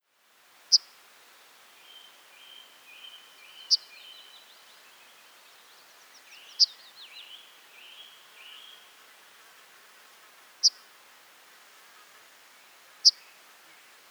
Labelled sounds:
Yellowhammer (Emberiza citrinella)
- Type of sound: call
- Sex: male
- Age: adult
- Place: Kärevere, Tartu, Tartu maakond, Estonia
- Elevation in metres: 60
- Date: 2021-06-09 09:00